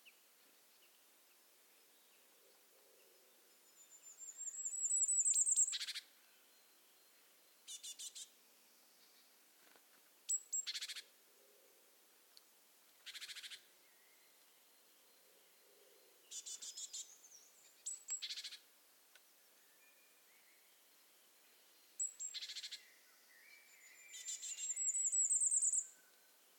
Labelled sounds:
Great Tit (Parus major)